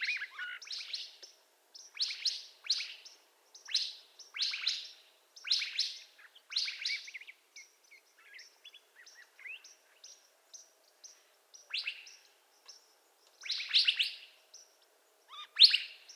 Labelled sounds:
Curve-billed Thrasher (Toxostoma curvirostre)